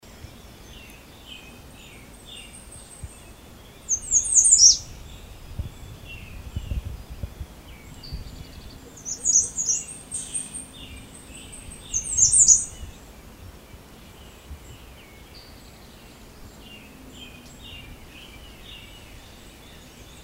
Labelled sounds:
American Redstart (Setophaga ruticilla)
- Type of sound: song
- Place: United States Knoxville, Tennessee, United States
- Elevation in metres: 200
- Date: 2009-04-22